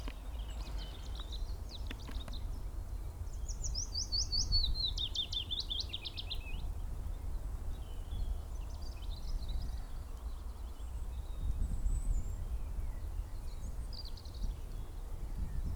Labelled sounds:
Willow Warbler (Phylloscopus trochilus)
- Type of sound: song
- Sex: male
- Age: adult
- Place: East Cambridgeshire District (near Wicken), Cambridgeshire, England, United Kingdom
- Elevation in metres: 0
- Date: 2022-05-05 11:00
- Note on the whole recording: No editing of call